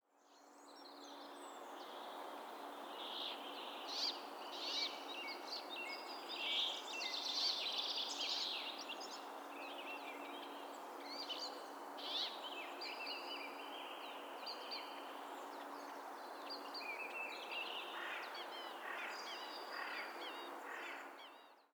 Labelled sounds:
Brambling (Fringilla montifringilla)
- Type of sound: call, song
- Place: Gemeinde Thüringen (near Thüringen), Bludenz District, Vorarlberg, Austria
- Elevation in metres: 550
- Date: 2022-03-16 08:00